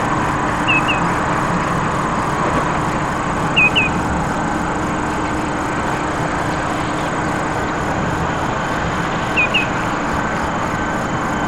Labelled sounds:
Common Greenshank (Tringa nebularia)
- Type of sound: flight call
- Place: Shinon-1-ri Ponds, Taean-gun, Chungcheongnam-do, South Korea
- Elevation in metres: 0
- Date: 2014-10-11 17:06